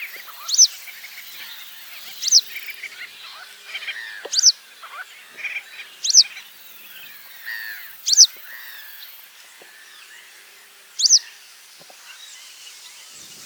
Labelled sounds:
Western Yellow Wagtail (Motacilla flava)
- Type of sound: flight call
- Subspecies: iberiae
- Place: Lansargues, Hérault, Occitanie, France
- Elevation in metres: 0
- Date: 2017-07-22 20:00